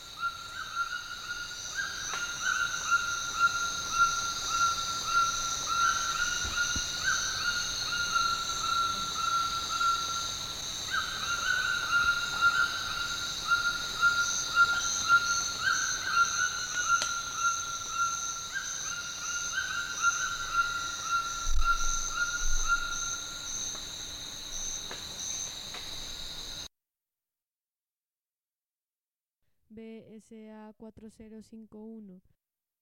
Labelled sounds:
White-throated Toucan (Ramphastos tucanus)
- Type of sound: song